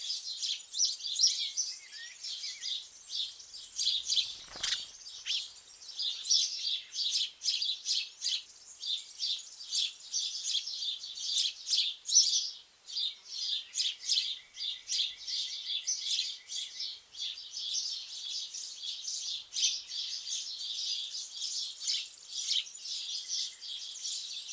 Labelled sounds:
House Sparrow (Passer domesticus)